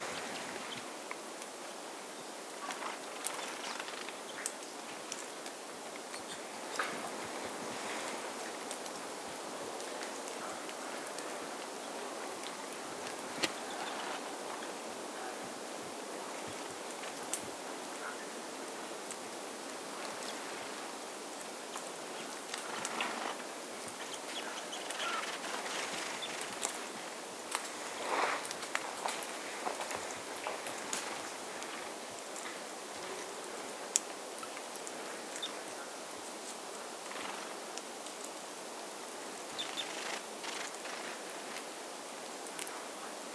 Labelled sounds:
Red Crossbill (Loxia curvirostra)
- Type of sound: call, wing whirs
- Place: Mammoth Lakes Pack Station, Mono County, California, United States
- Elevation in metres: 2700
- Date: 2014-11-26 14:15